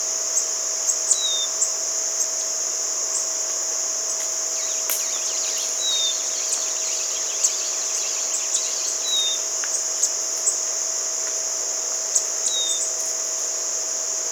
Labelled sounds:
Blue-naped Chlorophonia (Chlorophonia cyanea)
- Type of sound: call
- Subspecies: psittacina
- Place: Minca, Santa Marta Mountains, Magdalena, Colombia
- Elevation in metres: 750
- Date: 2018-12-02 16:00